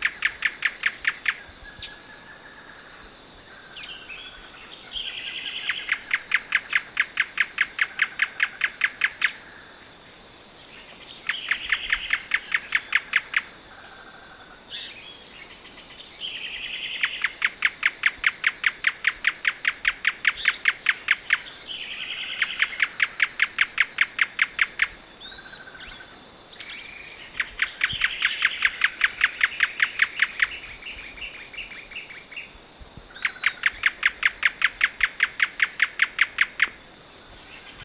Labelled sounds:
Serra Antwren (Formicivora serrana)
- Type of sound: song